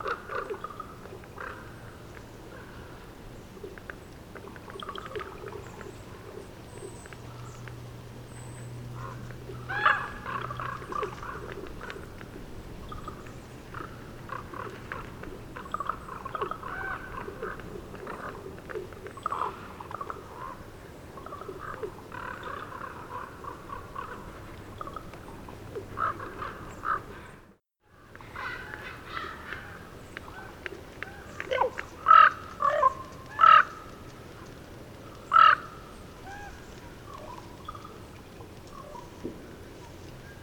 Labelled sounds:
Northern Raven (Corvus corax)
- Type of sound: call